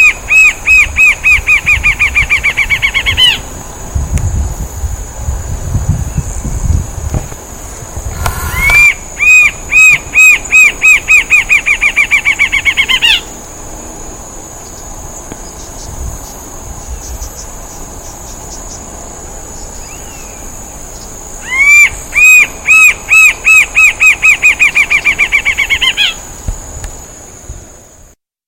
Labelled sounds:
Rufous-capped Antshrike (Thamnophilus ruficapillus)